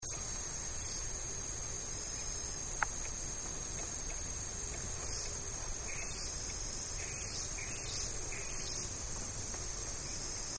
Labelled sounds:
Moluccan Flycatcher (Myiagra galeata)
- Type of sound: call
- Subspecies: galeata
- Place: Foli, Halmahera, Indonesia
- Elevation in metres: 150
- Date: 2011-08-21 09:10